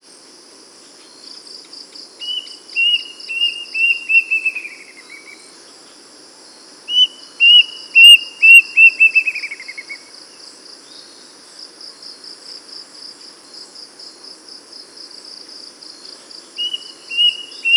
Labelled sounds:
Plaintive Cuckoo (Cacomantis merulinus)
- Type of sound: song
- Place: Danum Valley Field Centre, Danum Valley, Sabah, Borneo, Malaysia
- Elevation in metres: 160
- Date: 2013-12-29 05:51